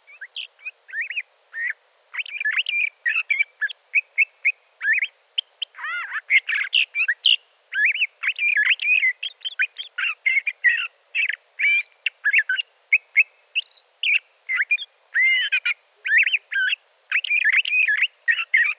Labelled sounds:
LeConte's Thrasher (Toxostoma lecontei)
- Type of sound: song